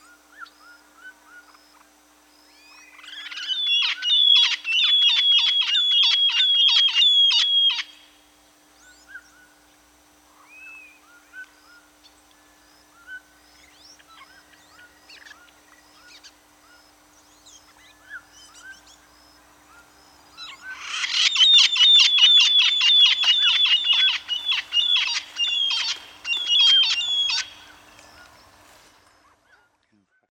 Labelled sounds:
Red-fan Parrot (Deroptyus accipitrinus)
- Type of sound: call